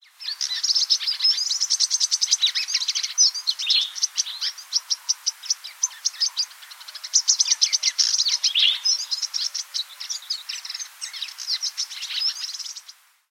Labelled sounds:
Ashy Flycatcher (Muscicapa caerulescens)
- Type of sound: song
- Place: Southwell, near Port Alfred, Eastern Cape, South Africa
- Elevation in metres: 260
- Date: 2018-04-27 10:05